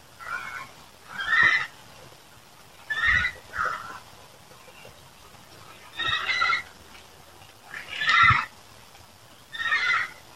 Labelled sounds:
Eurasian Jay (Garrulus glandarius)